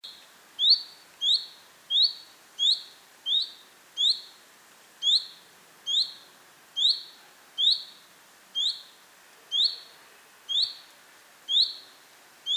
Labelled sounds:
Common Chiffchaff (Phylloscopus collybita)
- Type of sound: call
- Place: D, NW, LEV, Opladen. Imbacher Weg, Garten und Gartenbrachen, Germany
- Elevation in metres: 80
- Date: 2019-07-23 16:00
- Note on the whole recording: Birds calling while foraging